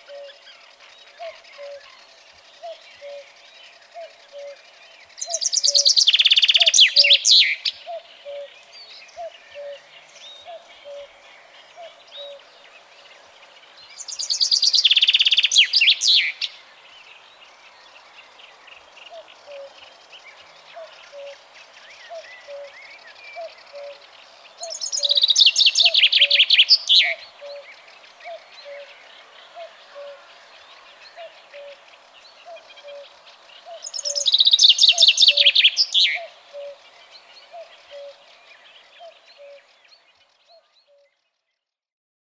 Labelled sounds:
Common Chaffinch (Fringilla coelebs)
- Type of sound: song